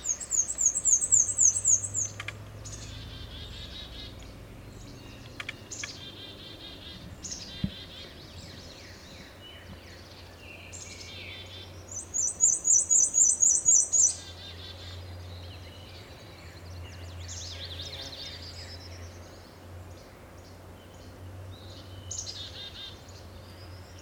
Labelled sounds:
Black-and-white Warbler (Mniotilta varia)
- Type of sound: song